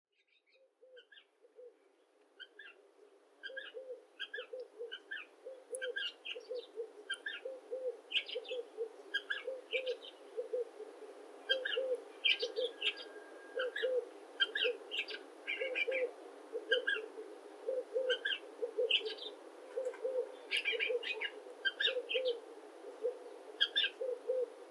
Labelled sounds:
Amethyst Sunbird (Chalcomitra amethystina)
- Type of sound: dogs barking
- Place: City of Matlosana (near Klerksdorp), Southern DC, North West, South Africa
- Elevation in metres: 1300
- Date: 2021-05-27 07:00
- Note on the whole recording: Calling early morning in garden